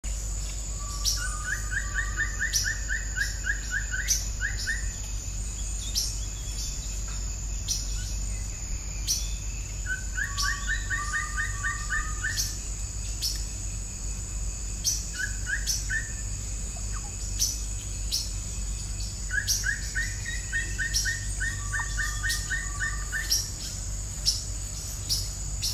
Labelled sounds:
Wing-barred Piprites (Piprites chloris)
- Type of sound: song
- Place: Centro de Investigación y Conservación de Río Los Amigos (CICRA), Peru
- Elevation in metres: 260
- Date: 2018-08-13 07:00